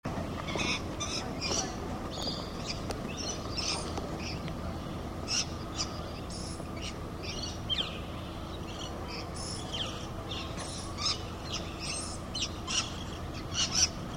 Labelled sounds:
Red-collared Lorikeet (Trichoglossus rubritorquis)
- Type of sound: call
- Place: Pine Creek, Northern Territory, Australia
- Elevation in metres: 220
- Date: 2015-10-22 17:00
- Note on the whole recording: Feeding noisily in a flowering gum